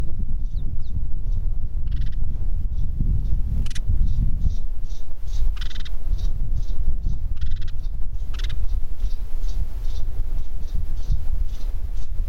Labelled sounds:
Desert Sparrow (Passer simplex)
- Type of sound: begging call, call, song
- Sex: female, male
- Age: adult, juvenile
- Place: Hassilabied, Errachidia Province, Drâa-Tafilalet, Morocco
- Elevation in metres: 750
- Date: 2022-04-15 18:00